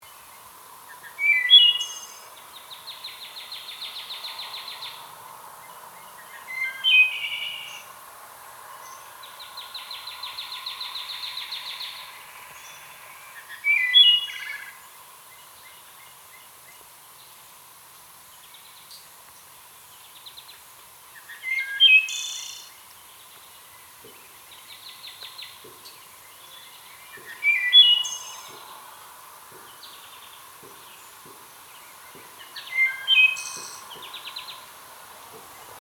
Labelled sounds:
Wood Thrush (Hylocichla mustelina)
- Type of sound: song
- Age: adult
- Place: Tama (near Burlington), Des Moines, Iowa, United States
- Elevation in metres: 220
- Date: 2020-07-24 18:00